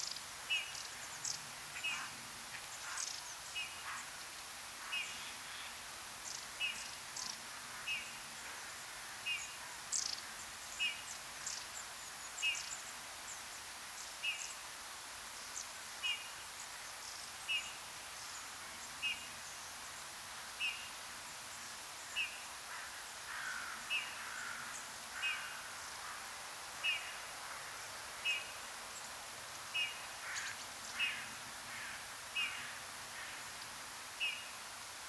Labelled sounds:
Eurasian Bullfinch (Pyrrhula pyrrhula)
- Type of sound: call